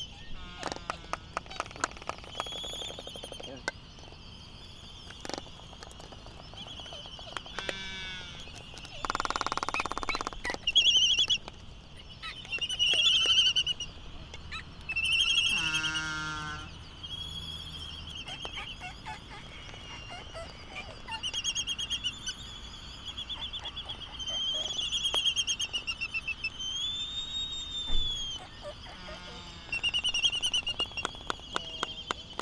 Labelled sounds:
Laysan Albatross (Phoebastria immutabilis)
- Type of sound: call